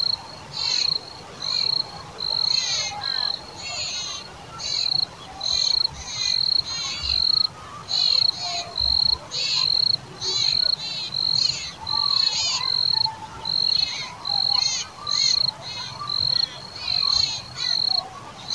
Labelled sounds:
Large Grey Babbler (Argya malcolmi)